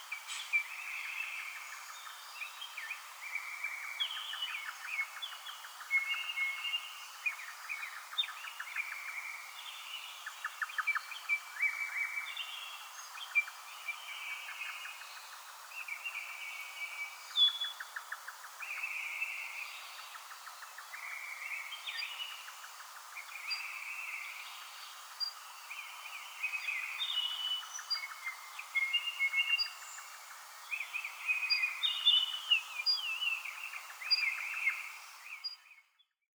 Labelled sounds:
Black-breasted Thrush (Turdus dissimilis)
- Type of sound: song